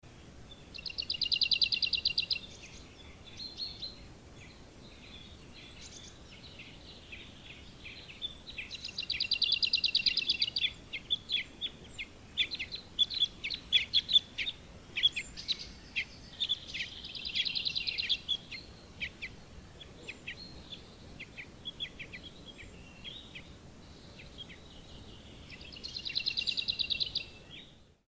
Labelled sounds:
Parrot Crossbill (Loxia pytyopsittacus)
- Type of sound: call, flight call
- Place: Helsinki, Santahamina, Finland
- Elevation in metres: 10
- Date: 2023-05-20 05:47